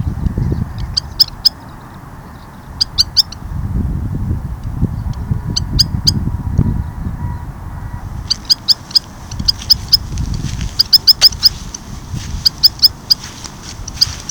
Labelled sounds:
Spur-winged Lapwing (Vanellus spinosus)